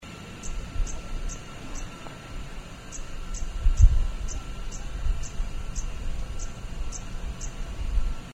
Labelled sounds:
Sparkling Violetear (Colibri coruscans)
- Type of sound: song
- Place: Parque Natural Sumapaz, Laguna de Chisaca, Colombia
- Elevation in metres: 3800
- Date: 2011-08-15 08:00